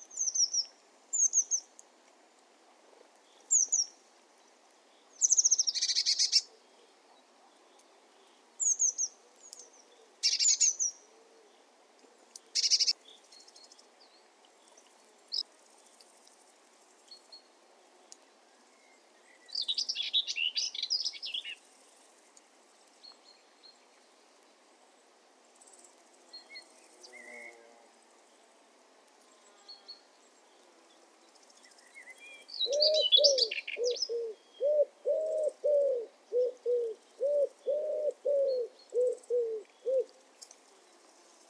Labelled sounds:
Common Wood Pigeon (Columba palumbus)
- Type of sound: song